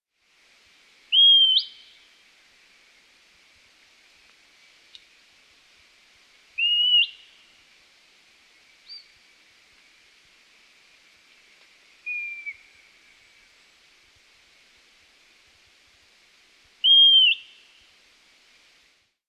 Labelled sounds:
Streak-throated Bush Tyrant (Myiotheretes striaticollis)
- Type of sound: song?
- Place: Manu road high, Peru
- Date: 2009-07-19 07:30
- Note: ID certainty 100%. (Archiv. tape 541 side A track 53 seq. A)